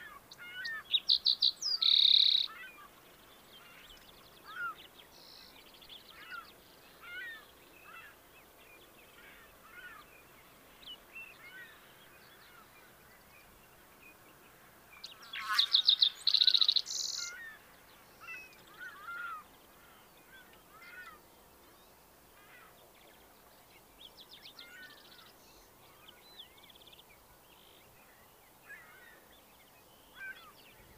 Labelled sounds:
Green-tailed Towhee (Pipilo chlorurus)
- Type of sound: song